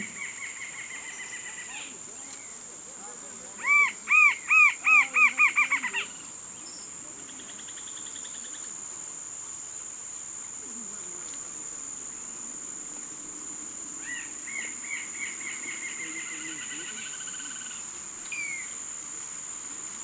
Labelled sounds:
Rufous-winged Antshrike (Thamnophilus torquatus)
- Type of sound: song